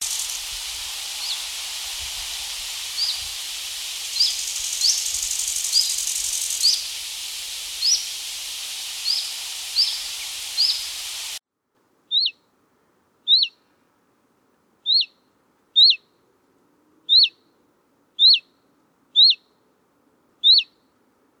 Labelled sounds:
Common Chiffchaff (Phylloscopus collybita)
- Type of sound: call
- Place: Vallentuna, Stockholm County, Sweden
- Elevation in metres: 20
- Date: 2019-10-13 14:00